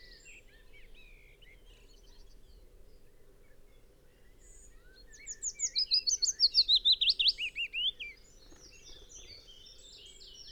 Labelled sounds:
Willow Warbler (Phylloscopus trochilus)
- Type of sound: song